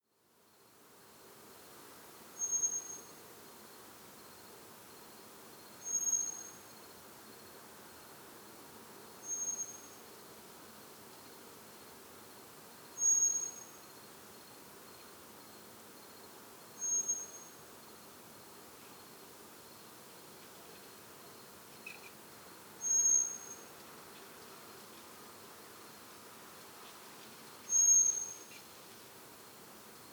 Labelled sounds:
Common Blackbird (Turdus merula)
- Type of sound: call, nocturnal flight call
- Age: adult
- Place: Santa Maria, Mato Santo Espírito(near Tavira), Tavira, Faro, Portugal
- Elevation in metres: 30
- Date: 2020-04-04 04:26